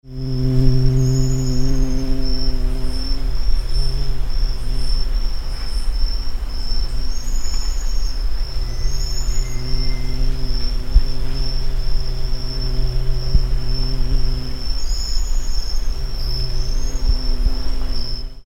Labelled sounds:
Moustached Puffbird (Malacoptila mystacalis)
- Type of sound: call?
- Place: RNA Arrierito Antioqueño, Anorí, Antioquia, Colombia
- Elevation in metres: 1500
- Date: 2010-01-27 15:25